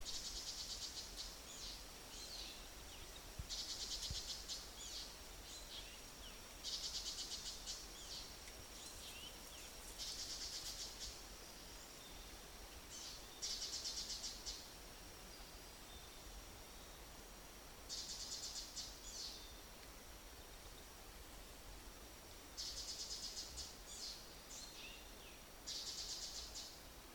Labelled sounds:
Tawny-faced Gnatwren (Microbates cinereiventris)
- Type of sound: call
- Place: TCU Research Station, Costa Rica
- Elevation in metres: 600
- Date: 2011-03-18 07:30